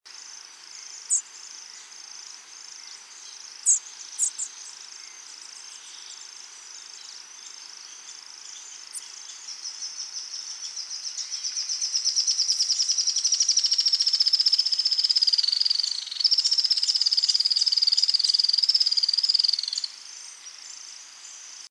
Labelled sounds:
Pink-legged Graveteiro (Acrobatornis fonsecai)
- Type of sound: song
- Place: RPPN Serra Bonita, Camacan, BA, Brazil
- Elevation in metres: 850
- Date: 1999-04-30 06:51
- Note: edge of secondary humid forest